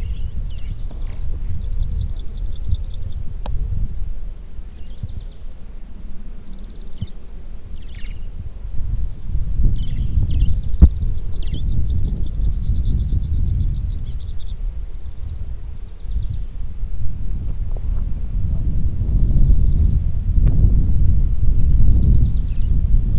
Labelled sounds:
Greater Yellow Finch (Sicalis auriventris)
- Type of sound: song